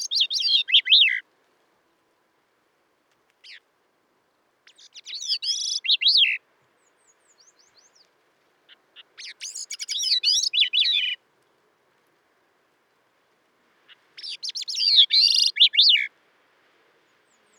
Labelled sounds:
Grey-cheeked Thrush (Catharus minimus)
- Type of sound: song